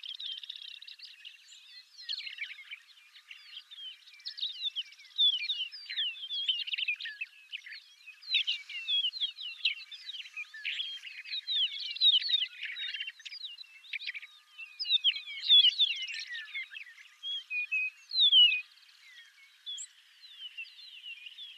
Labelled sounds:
Western Meadowlark (Sturnella neglecta)